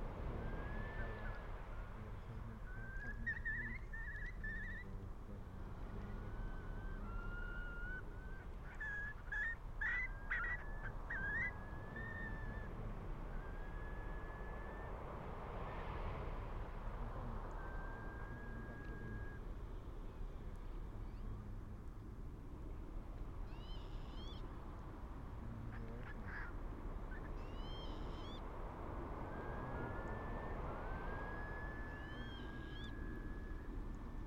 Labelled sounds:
Eurasian Whimbrel (Numenius phaeopus)
- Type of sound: call